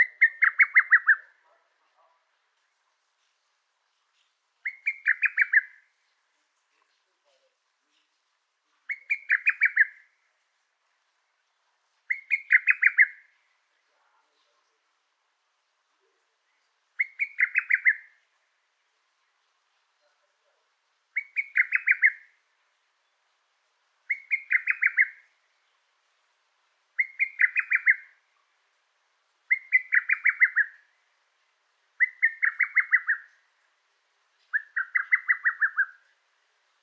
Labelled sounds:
Lesser Cuckoo (Cuculus poliocephalus)
- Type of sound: song